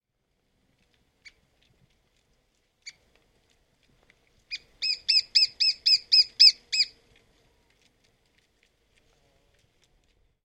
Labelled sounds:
Lesser Spotted Woodpecker (Dryobates minor)
- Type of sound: song
- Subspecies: amurensis
- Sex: male
- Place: Muraviovka Park, Russian Federation
- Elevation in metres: 120
- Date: 2016-04-26 10:38